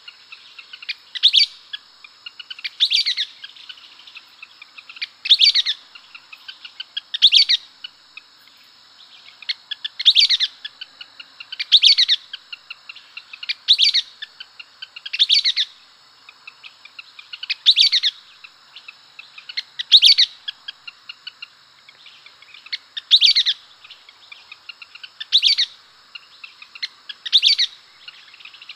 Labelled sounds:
Western Kingbird (Tyrannus verticalis)
- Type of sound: dawn song